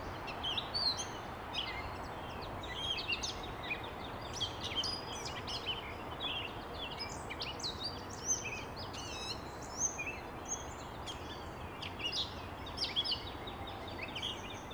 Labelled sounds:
Grey Catbird (Dumetella carolinensis)
- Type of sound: song